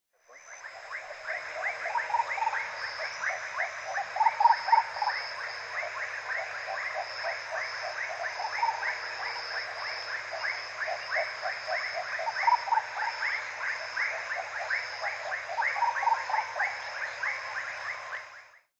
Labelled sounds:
Green Ibis (Mesembrinibis cayennensis)
- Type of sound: Call
- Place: Sabanitas, Inirida, Guainia, Colombia
- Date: 2021-11-22 18:00